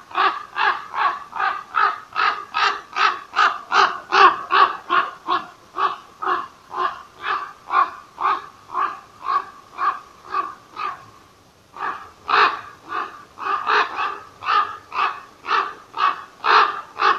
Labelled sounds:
Northern Raven (Corvus corax)
- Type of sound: call